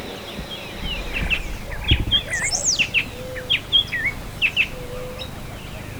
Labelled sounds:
Yellow-tailed Oriole (Icterus mesomelas)
- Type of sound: call
- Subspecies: taczanowskii
- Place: Cajamarca: Jaen-San Ignacio road, Peru
- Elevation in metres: 1300
- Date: 2022-11-18 06:30